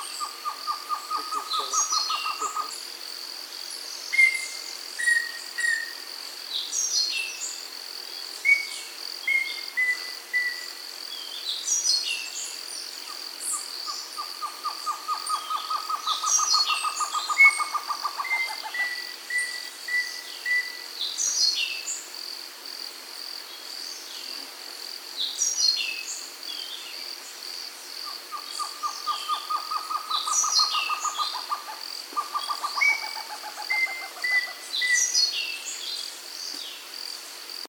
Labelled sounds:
Black-faced Antthrush (Formicarius analis)
- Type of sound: song